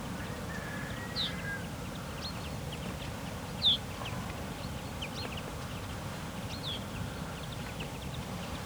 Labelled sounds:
Common Reed Bunting (Emberiza schoeniclus)
- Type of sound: flight call
- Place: Carolles, Manche, Normandie, France
- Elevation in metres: 40
- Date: 2021-11-19 10:00